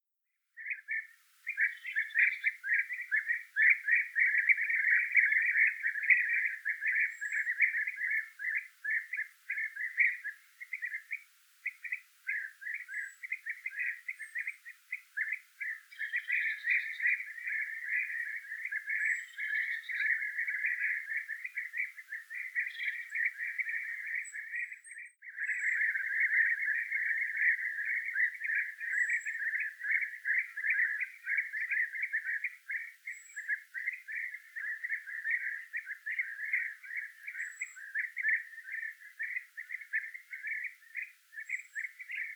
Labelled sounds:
European Bee-eater (Merops apiaster)
- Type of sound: flight call
- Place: Bressolles, Allier, Auvergne, France
- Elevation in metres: 220
- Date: 2015-07-13 19:44